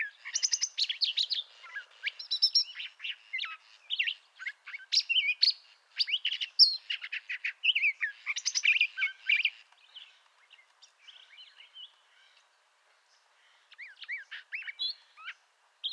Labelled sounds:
Curve-billed Thrasher (Toxostoma curvirostre)
- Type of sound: song